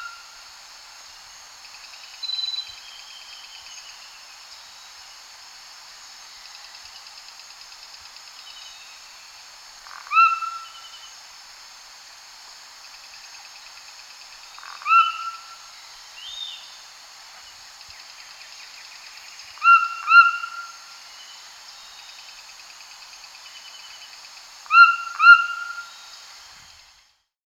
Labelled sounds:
White-throated Toucan (Ramphastos tucanus)